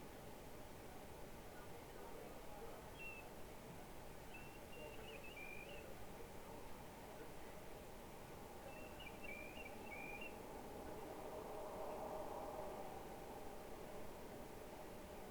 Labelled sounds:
European Golden Plover (Pluvialis apricaria)
- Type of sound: nocturnal flight call, song
- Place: Great Britain (near Meadowfield), County Durham, England, United Kingdom
- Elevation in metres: 80
- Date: 2021-03-30 22:00